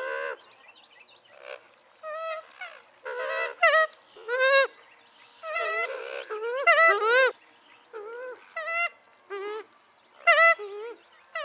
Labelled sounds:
American Coot (Fulica americana)
- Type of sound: call